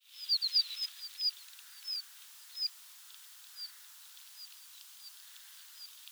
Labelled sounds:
Horned Lark (Eremophila alpestris)
- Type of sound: flight call
- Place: Boulder Reservoir (near Boulder), Boulder County, Colorado, United States
- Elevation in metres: 1600
- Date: 2017-02-05 08:10
- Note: The flight calls of one or a few Horned Larks in a flock of 5 Horned Larks near the swim beach at Boulder Reservoir. The flock was flying away when I made this recording